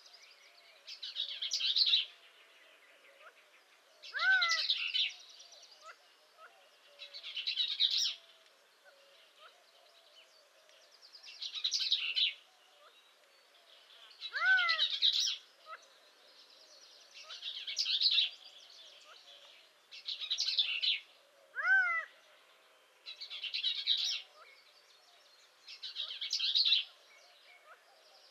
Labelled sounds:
Bell's Vireo (Vireo bellii)
- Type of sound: song